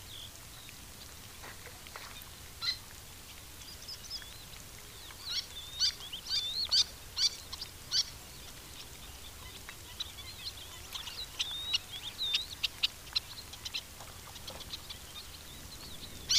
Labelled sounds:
Little Tern (Sternula albifrons)
- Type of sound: flight call